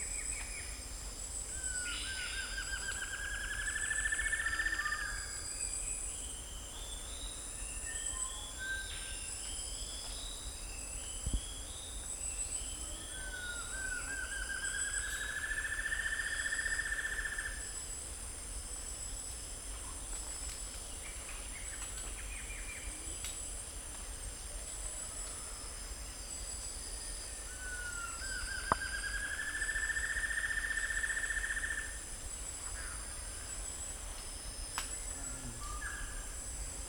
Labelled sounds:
Common Paradise Kingfisher (Tanysiptera galatea)
- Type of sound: song